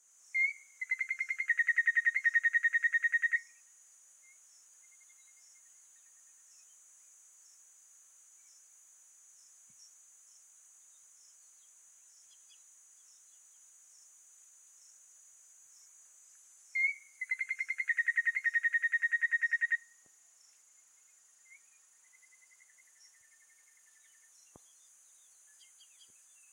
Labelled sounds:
Savile's Bustard (Lophotis savilei)
- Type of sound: song
- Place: Guembeul area, Saint-Louis, Senegal
- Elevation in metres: 0
- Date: 2016-09-11 17:45
- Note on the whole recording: Male singing from edge of a small field in acacia woodland. At least one bird responding in the distance